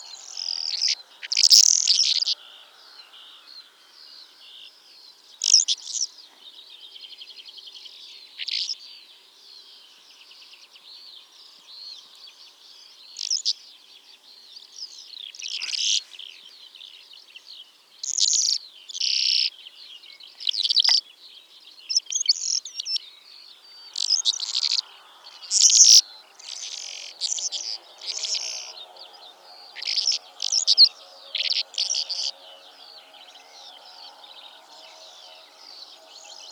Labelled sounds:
Calandra Lark (Melanocorypha calandra)
- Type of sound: call, flight call, song
- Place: Saint-Martin-de-Crau, Bouches-du-Rhône, Provence-Alpes-Côte d'Azur, France
- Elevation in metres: 20
- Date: 2018-04-14 08:00